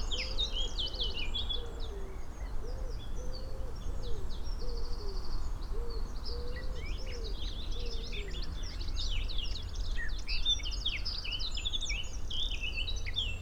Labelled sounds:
Eurasian Blackcap (Sylvia atricapilla)
- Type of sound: song